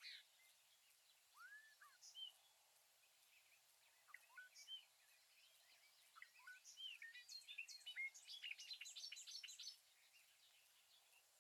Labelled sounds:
Bobolink (Dolichonyx oryzivorus)
- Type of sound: song